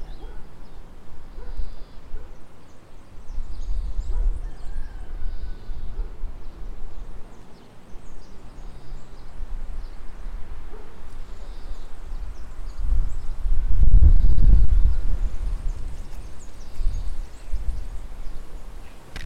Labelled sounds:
European Serin (Serinus serinus)
- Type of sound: song